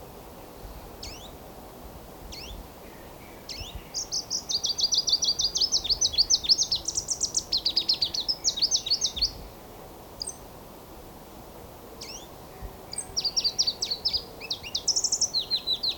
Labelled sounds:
Pallas's Leaf Warbler (Phylloscopus proregulus)
- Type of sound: song